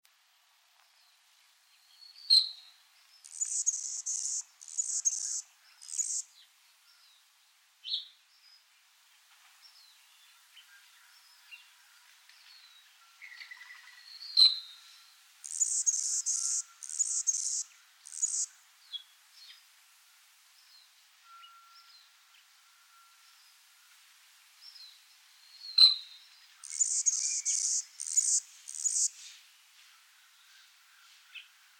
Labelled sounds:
Anna's Hummingbird (Calypte anna)
- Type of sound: song
- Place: Point Loma, San Diego, California, United States
- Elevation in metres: 90
- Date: 2001-02-03